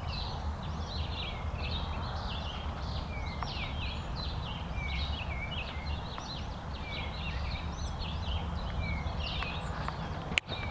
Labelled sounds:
Cape Robin-Chat (Cossypha caffra)
- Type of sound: song